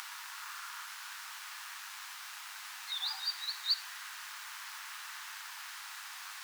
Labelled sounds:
Green Sandpiper (Tringa ochropus)
- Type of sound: flight call, nocturnal flight call
- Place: Aljarafe (near Sanlúcar la Mayor), Sevilla, Andalucía, Spain
- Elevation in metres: 140
- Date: 2023-03-20 02:00
- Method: in the hand